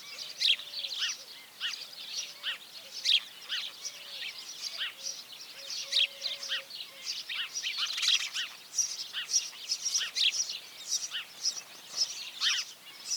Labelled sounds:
House Sparrow (Passer domesticus)